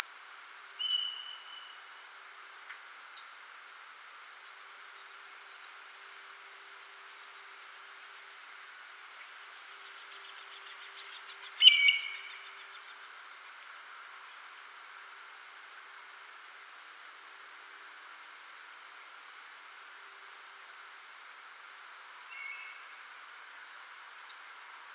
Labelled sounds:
European Golden Plover (Pluvialis apricaria)
- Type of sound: nocturnal flight call
- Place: Bremerhaven, Bremen, Germany
- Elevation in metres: 10
- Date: 2022-10-09 00:00